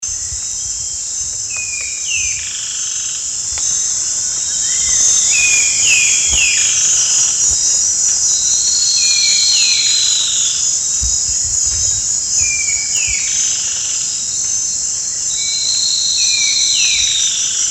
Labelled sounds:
Eastern Woodhaunter (Automolus subulatus)
- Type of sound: song
- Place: Orellana: 'Maxus' road km 37 (27 km SSE Pompeya), Ecuador
- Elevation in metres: 250
- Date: 1994-10-31 18:00